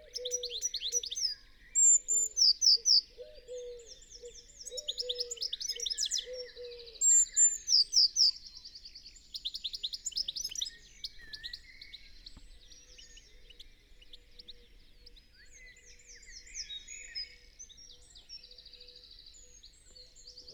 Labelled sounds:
Eurasian Blue Tit (Cyanistes caeruleus)
- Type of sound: song